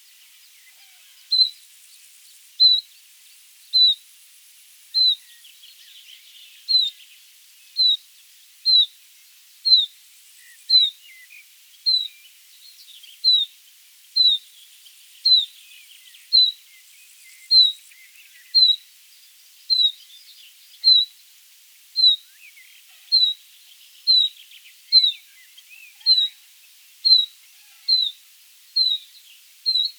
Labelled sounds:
Mountain Chiffchaff (Phylloscopus sindianus)